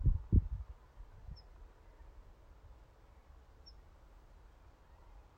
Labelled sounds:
Tree Pipit (Anthus trivialis)
- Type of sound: alarm call, flight call
- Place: Lutzmannsburg, Burgenland, Austria
- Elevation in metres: 220
- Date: 2023-09-09 09:00